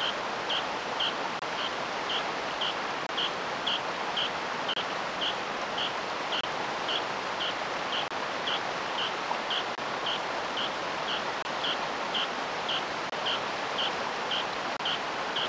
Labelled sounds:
Vilcabamba Tapaculo (Scytalopus urubambae)
- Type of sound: song